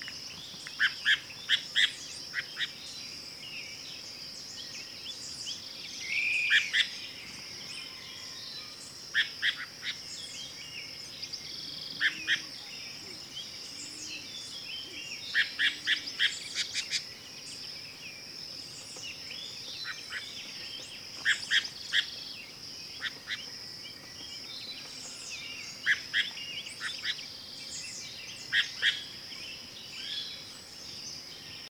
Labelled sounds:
Pale-breasted Thrush (Turdus leucomelas)
- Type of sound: call